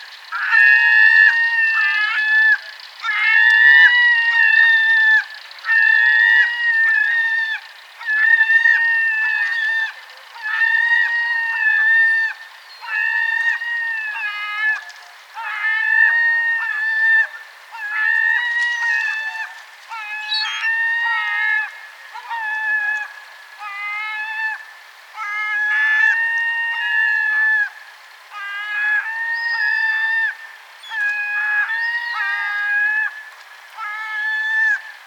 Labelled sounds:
European Herring Gull (Larus argentatus)
- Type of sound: song